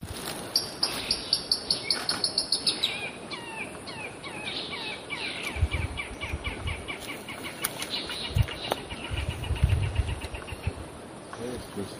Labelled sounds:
Green Malkoha (Ceuthmochares australis)
- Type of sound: call, song
- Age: adult
- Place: Amani nature reserve, East Usambara, Tanga, Tanzania
- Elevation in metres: 900
- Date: 2022-11-16 8:36